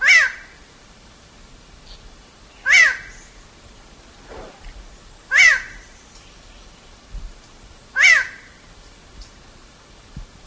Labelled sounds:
Hooded Tinamou (Nothocercus nigrocapillus)
- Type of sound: song